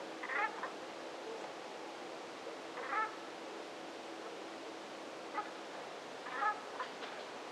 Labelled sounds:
Brant Goose (Branta bernicla)
- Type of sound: nocturnal flight call
- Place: Augan, Morbihan, Bretagne, France
- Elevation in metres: 90
- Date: 2020-04-05 22:00